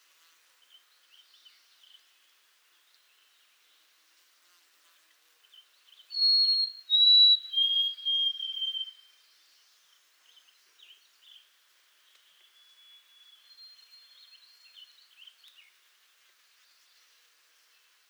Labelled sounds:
White-throated Sparrow (Zonotrichia albicollis)
- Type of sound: song